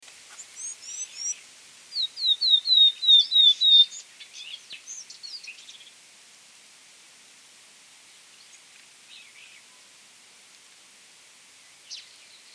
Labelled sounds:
Kalahari Scrub Robin (Cercotrichas paena)
- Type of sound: song
- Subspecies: oriens
- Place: Polokwane Game Reserve, Polokwane, Limpopo, South Africa
- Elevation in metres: 1300
- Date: 2019-10-29 10:17
- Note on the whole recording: [Thanks to Michael Mills and Derek Engelbrecht for assisting with the ID of this recording]